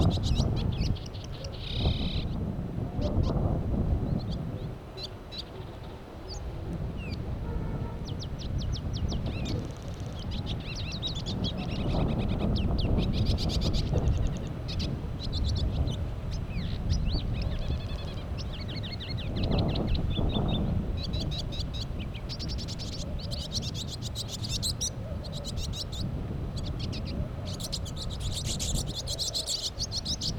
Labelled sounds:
Ethiopian Swallow (Hirundo aethiopica)